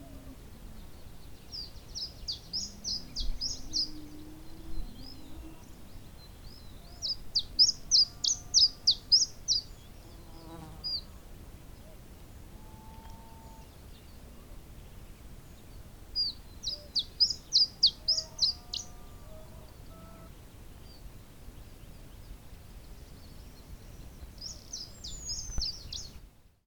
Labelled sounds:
Mountain Chiffchaff (Phylloscopus sindianus)
- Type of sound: song
- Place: Olçek (East Turkey), Turkey
- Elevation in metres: 1995
- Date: 2012-05-18 06:56